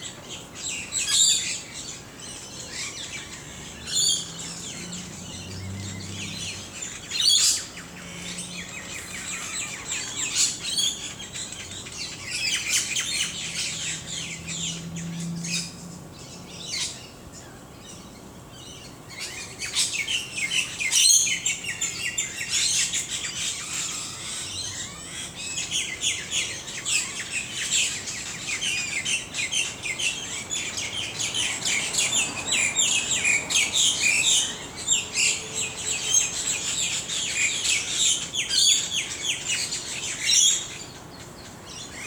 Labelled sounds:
Common Myna (Acridotheres tristis)